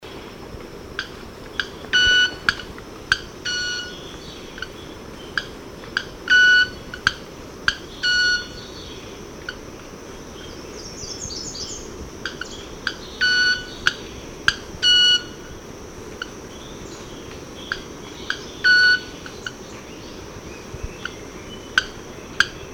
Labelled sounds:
Club-winged Manakin (Machaeropterus deliciosus)
- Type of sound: lek song
- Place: Pichincha: ridge between Río Mindo and Río Nambillo, 3 km SE Mindo, Ecuador
- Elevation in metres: 1600
- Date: 1991-12-26